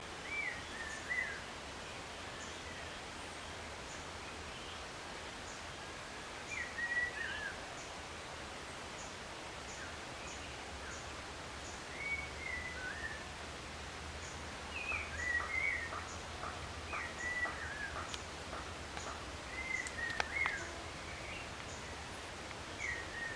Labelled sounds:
Abbott's Babbler (Malacocincla abbotti)
- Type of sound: call
- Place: Karimganj, Assam, India
- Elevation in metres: 50
- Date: 2016-12-23 08:30